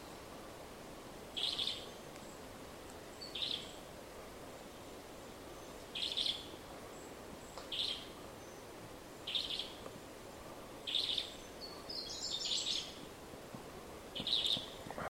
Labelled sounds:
Malagasy Bulbul (Hypsipetes madagascariensis)
- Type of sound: call